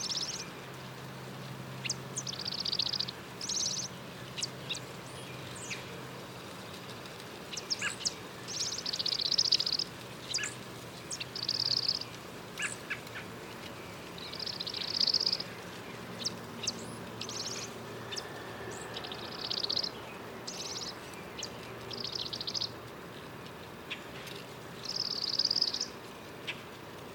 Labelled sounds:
Dark-eyed Junco (Junco hyemalis)